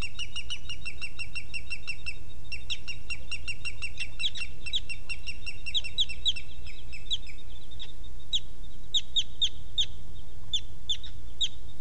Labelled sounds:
Common Greenshank (Tringa nebularia)
- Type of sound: call